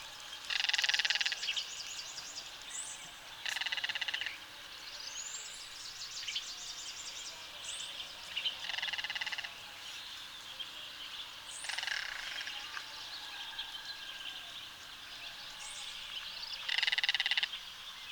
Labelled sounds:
Crested Caracara (Caracara plancus)
- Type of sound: song
- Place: San agustin Etla, Pequeña colina, Mexico
- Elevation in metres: 1700
- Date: 2020-04-05 07:30